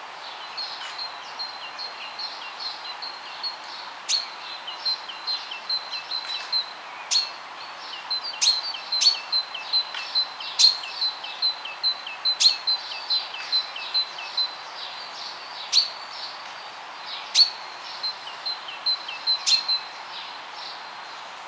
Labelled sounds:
Common Chaffinch (Fringilla coelebs)
- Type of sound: call
- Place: Gemeinde Schlins (near Schlins), Feldkirch, Vorarlberg, Austria
- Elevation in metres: 550
- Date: 2021-02-20 07:30